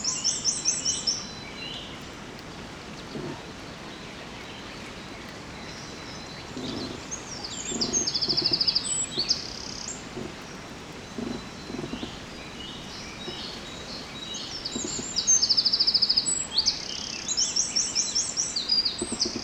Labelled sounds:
Eurasian Wren (Troglodytes troglodytes)
- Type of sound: song